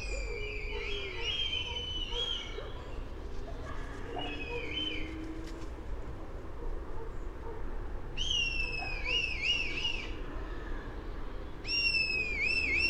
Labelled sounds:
Red Kite (Milvus milvus)
- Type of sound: call